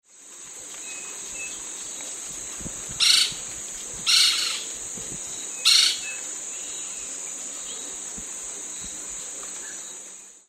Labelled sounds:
Red-crowned Woodpecker (Melanerpes rubricapillus)
- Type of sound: song
- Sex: male
- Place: Reserva Natural Cauquitá, Colombia
- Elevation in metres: 1100
- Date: 2019-02-22 17:00